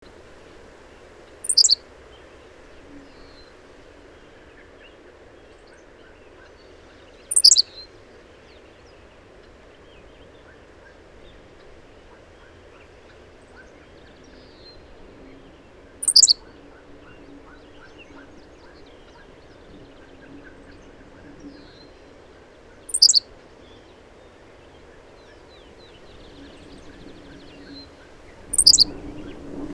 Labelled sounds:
Henslow's Sparrow (Centronyx henslowii)
- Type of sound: song
- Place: Kettle Moraine State Park, South Unit, Waukesha Co., Wisconsin, United States
- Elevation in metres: 270
- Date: 2009-06-06 07:30